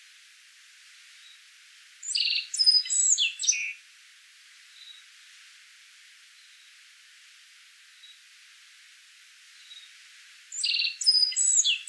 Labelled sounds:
Black-faced Bunting (Emberiza spodocephala)
- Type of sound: song
- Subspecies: personata
- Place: Lake Kussharo, Teshikaga, Hokkaido Prefecture, Japan
- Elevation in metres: 140
- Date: 2018-06-11 09:30
- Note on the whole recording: Same bird as XC420551 HiPass >1500 Hz NR=8db